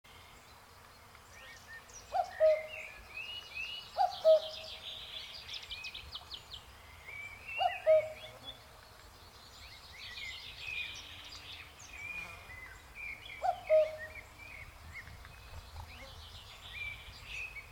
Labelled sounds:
Common Cuckoo (Cuculus canorus)
- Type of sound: song
- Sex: male
- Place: río jándula, sierra de andújar, jaén, andalucía, Spain
- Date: 2017-04-19